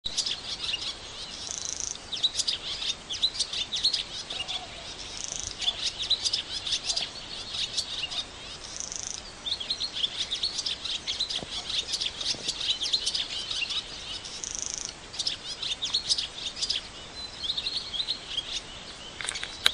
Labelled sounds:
Barn Swallow (Hirundo rustica)
- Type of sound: song
- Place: Kaduyskiy rayon, Vologodskaya oblast', Russian Federation
- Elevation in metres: 100
- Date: 2006-05-30 07:30